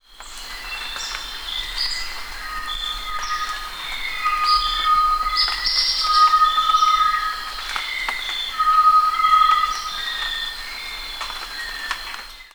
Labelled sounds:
Great Tinamou (Tinamus major)
- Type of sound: song
- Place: Wild Sumaco Lodge, Cantón Archidona, Napo, Ecuador
- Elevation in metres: 1500
- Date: 2024-03-06 06:43